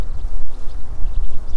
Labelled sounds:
Red Crossbill (Loxia curvirostra)
- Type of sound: call, flight call
- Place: Carolles, Manche, Normandie, France
- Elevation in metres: 40
- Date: 2019-10-03 09:00
- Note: Type N11, groupe en migration active